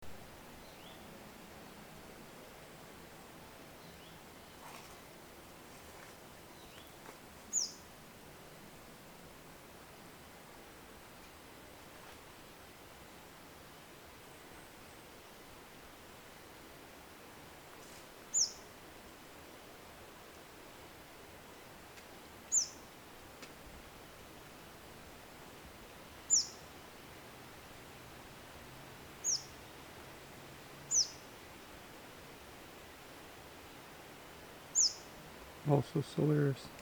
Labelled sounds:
Flame-breasted Sunbird (Cinnyris solaris)
- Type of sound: call
- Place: Mt. Pacandeki, Flores, Indonesia
- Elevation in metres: 300
- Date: 2011-12-08 11:00